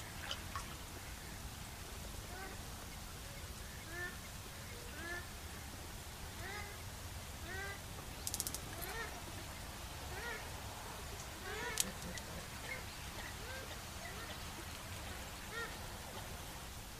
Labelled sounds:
Western Swamphen (Porphyrio porphyrio)
- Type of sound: call